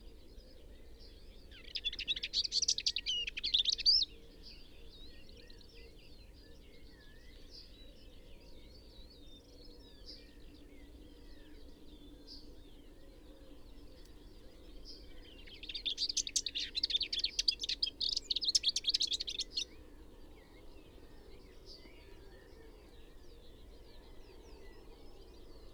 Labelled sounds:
Lesser Whitethroat (Curruca curruca)
- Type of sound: song
- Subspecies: curruca
- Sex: male
- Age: adult
- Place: Ryedale District (near Helperthorpe), North Yorkshire, England, United Kingdom
- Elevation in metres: 80
- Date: 2023-05-08 07:15